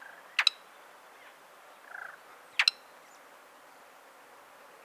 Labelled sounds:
Fork-tailed Drongo (Dicrurus adsimilis)
- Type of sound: call
- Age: adult
- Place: Mpala Research Centre Campsite, Laikipia County, Kenya
- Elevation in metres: 1700
- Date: 2022-08-26 07:00